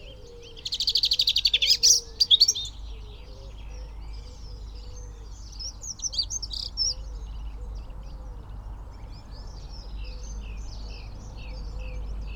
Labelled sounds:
European Robin (Erithacus rubecula)
- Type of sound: song